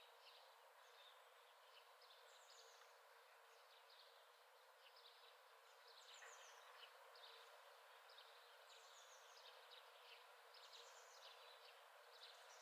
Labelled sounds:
House Sparrow (Passer domesticus)
- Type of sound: call